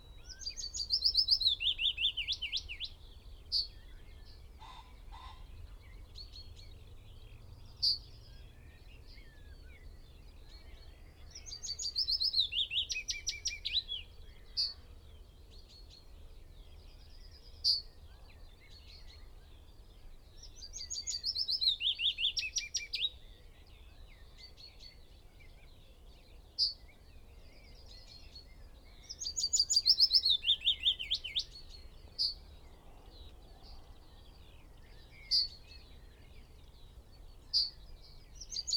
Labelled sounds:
Willow Warbler (Phylloscopus trochilus)
- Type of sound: song